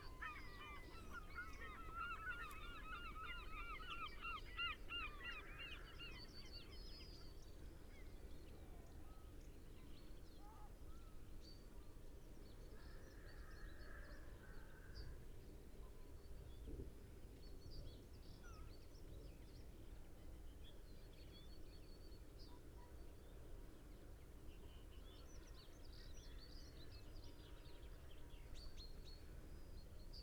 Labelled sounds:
European Herring Gull (Larus argentatus)
- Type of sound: call, flight call
- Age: adult
- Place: Ryedale District (near Helperthorpe), North Yorkshire, England, United Kingdom
- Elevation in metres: 80
- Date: 2022-03-06 07:22
- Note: Herring gull call ... not edited ... background noise